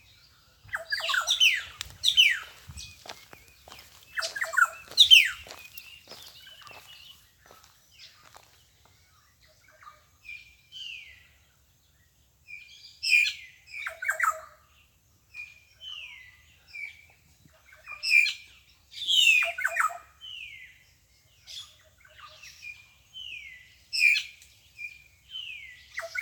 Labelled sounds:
Green Oriole (Oriolus flavocinctus)
- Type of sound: song
- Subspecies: flavocinctus
- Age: adult
- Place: East Point, Darwin Municipality, Northern Territory, Australia
- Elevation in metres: 20
- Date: 2021-10-27 07:37